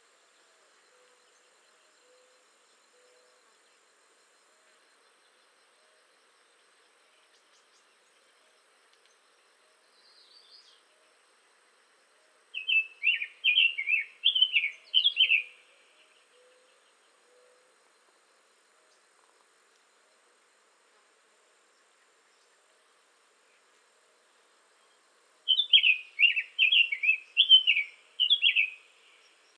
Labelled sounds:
Summer Tanager (Piranga rubra)
- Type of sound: song